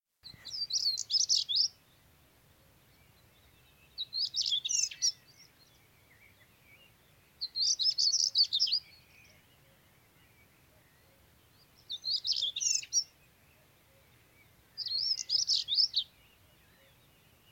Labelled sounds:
European Stonechat (Saxicola rubicola)
- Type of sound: song
- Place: Vermiosa, Figueira de Castelo Rodrigo, Guarda, Portugal
- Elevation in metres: 650
- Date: 2019-04-02 07:00